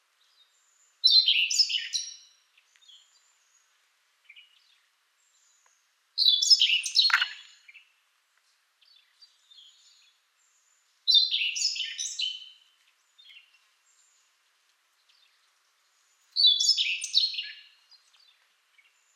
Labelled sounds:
Orange-billed Nightingale-Thrush (Catharus aurantiirostris)
- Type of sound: song